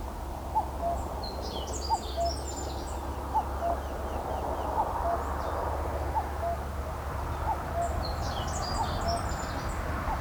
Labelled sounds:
Black-faced Bunting (Emberiza spodocephala)
- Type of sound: song